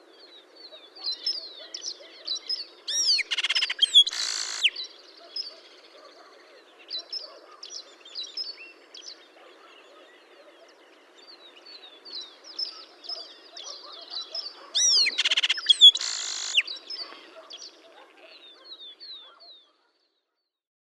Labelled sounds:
Austral Blackbird (Curaeus curaeus)